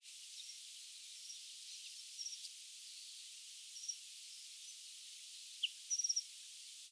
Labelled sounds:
Dunnock (Prunella modularis)
- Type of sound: flight call
- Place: Main-Taunus (near Eschborn), Darmstadt, Hessen, Germany
- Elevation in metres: 200
- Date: 2021-10-29 15:30